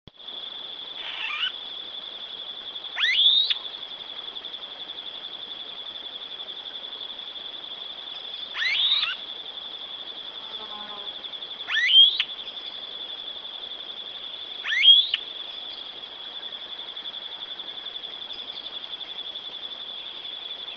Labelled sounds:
Smooth-billed Ani (Crotophaga ani)
- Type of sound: song
- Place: Floresta Nacional de Ipanema, Iperó, São Paulo., Brazil
- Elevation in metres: 592
- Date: 2011-05-08 07:30